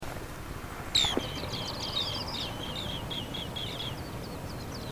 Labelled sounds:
Asian Green Bee-eater (Merops orientalis)
- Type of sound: call
- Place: Bagan, Myanmar
- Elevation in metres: 125
- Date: 2011-01-12 10:30